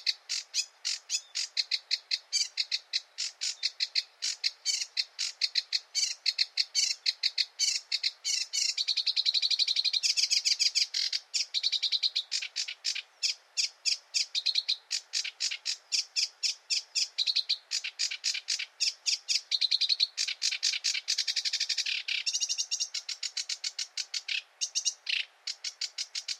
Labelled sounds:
Sedge Warbler (Acrocephalus schoenobaenus)
- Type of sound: song